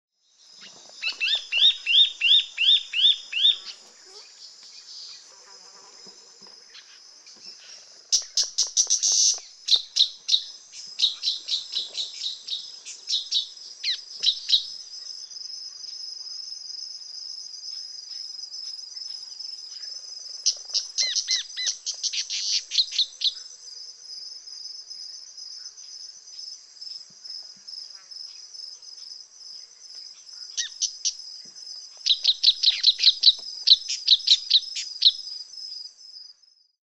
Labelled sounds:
Chirping Cisticola (Cisticola pipiens)
- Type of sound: call, song
- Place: Lake Mweru around Chabilikila, Luapula province, Zambia
- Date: 2016-09-18 07:30